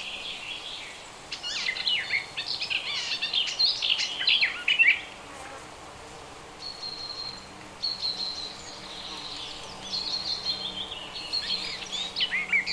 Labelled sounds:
Garden Warbler (Sylvia borin)
- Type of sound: song